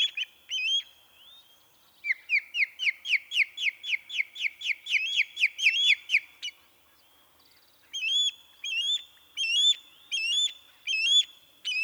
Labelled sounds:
Western Osprey (Pandion haliaetus)